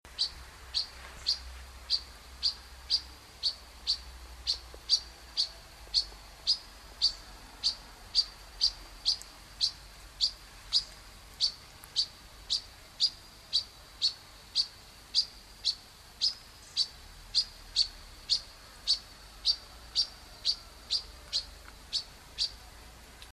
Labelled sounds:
European Pied Flycatcher (Ficedula hypoleuca)
- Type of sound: call
- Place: Briteiros (Santo Estêvão), Guimarães, Braga, Portugal
- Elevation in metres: 130
- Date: 2019-09-14 15:16